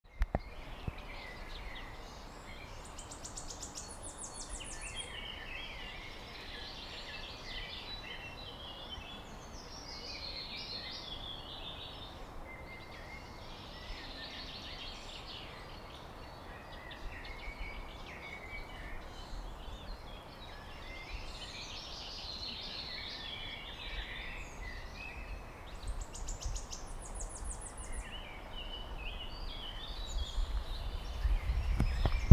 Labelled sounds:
Wood Warbler (Phylloscopus sibilatrix)
- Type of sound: song, untypical song
- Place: Tychy, Tychy, śląskie, Poland
- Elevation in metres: 260
- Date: 2018-05-08 12:00